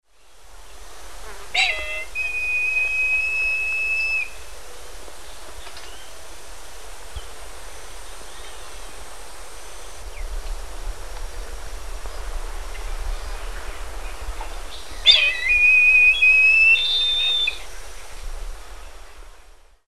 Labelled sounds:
Black-collared Hawk (Busarellus nigricollis)
- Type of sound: call
- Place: Estancia Puerto Valle, Ituzaingo, Corrientes, Argentina
- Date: 1989-09-03